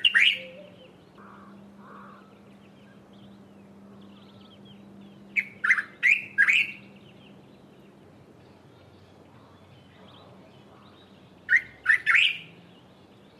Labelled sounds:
Dark-capped Bulbul (Pycnonotus tricolor)
- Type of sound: song